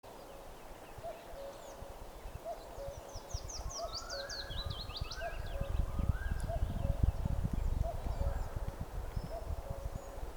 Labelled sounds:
Black-throated Loon (Gavia arctica)
- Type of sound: song
- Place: Surgutsky District, Khanty-Mansiyskiy avtonomnyy okrug, Russian Federation
- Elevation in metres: 60
- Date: 2018-05-29 04:00